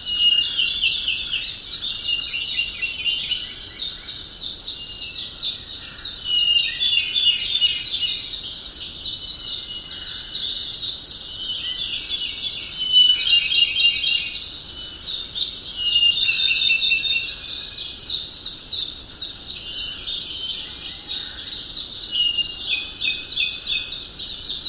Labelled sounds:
Ryukyu Robin (Larvivora komadori)